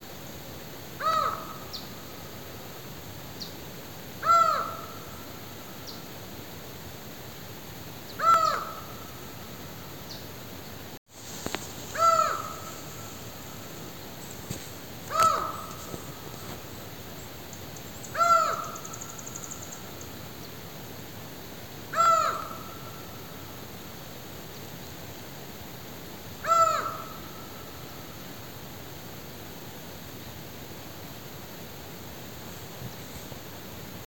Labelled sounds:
Collared Forest Falcon (Micrastur semitorquatus)
- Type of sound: call
- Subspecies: semitorquatus
- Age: adult
- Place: La Viña, Paclín Department, Catamarca Province, Argentina
- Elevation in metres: 680
- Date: 2022-08-06 18:30
- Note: Se encontraba en lo alto de un árbol ubicado en plena selva de Yungas. El audio fue levemente mejorado para que se escuche con mayor claridad el llamado. Estuvo mucho tiempo posada en una rama emitiendo el sonido al atardecer